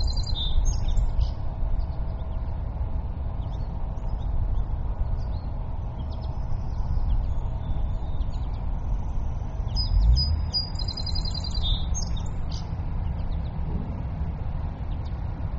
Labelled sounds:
Song Sparrow (Melospiza melodia)
- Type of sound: song